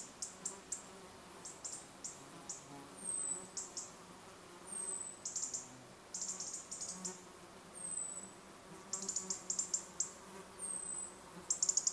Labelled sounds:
European Robin (Erithacus rubecula)
- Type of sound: alarm call